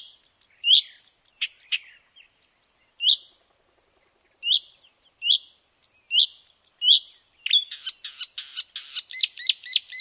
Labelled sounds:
Marsh Warbler (Acrocephalus palustris)